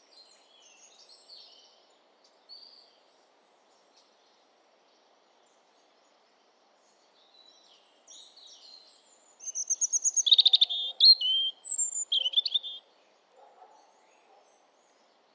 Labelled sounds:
European Robin (Erithacus rubecula)